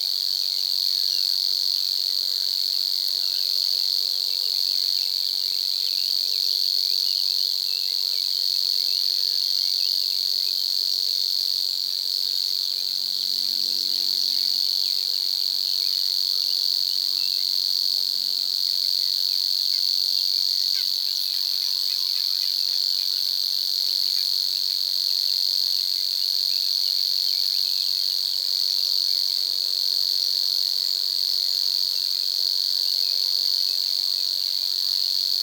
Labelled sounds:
Savi's Warbler (Locustella luscinioides)